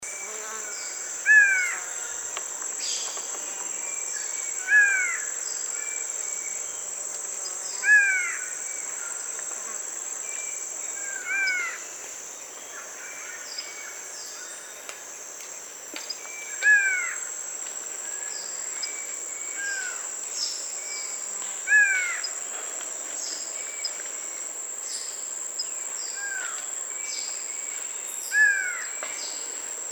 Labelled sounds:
Slate-colored Grosbeak (Saltator grossus)
- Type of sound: call
- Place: Cristalino Jungle Lodge, MT, Brazil
- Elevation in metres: 260
- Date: 2003-11-29 08:23